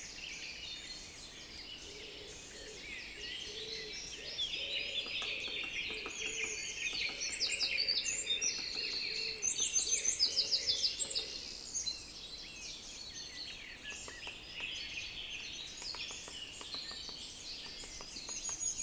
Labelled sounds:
Great Spotted Woodpecker (Dendrocopos major)